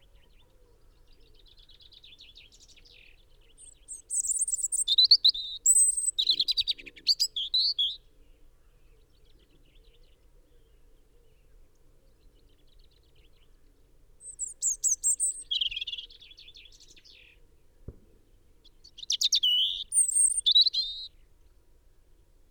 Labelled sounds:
European Robin (Erithacus rubecula)
- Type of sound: song